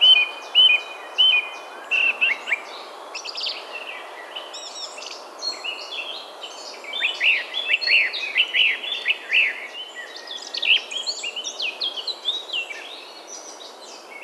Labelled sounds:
Song Thrush (Turdus philomelos)
- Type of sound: song